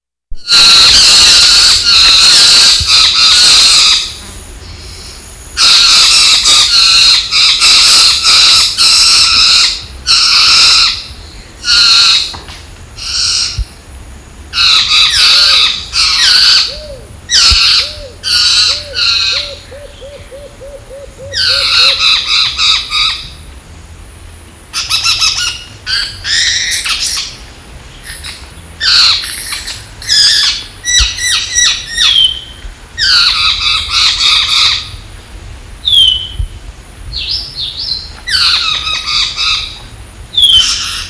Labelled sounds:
Pohnpei Lorikeet (Trichoglossus rubiginosus)
- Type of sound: call?
- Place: Aipakapw, Pohnpei, Federated States of Micronesia, Micronesia
- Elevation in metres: 0